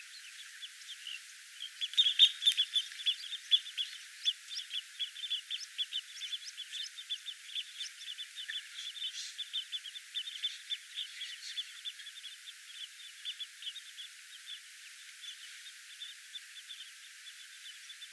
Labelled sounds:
Parrot Crossbill (Loxia pytyopsittacus)
- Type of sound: call, flight call
- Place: Leersum, Utrechtse Heuvelrug, Utrecht, Netherlands
- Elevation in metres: 10
- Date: 2017-10-14 09:52